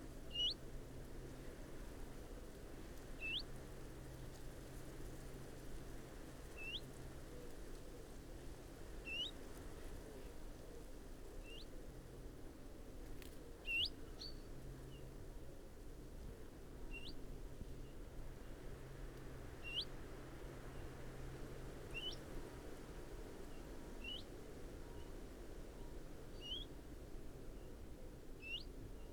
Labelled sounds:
Willow Warbler (Phylloscopus trochilus)
- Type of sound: call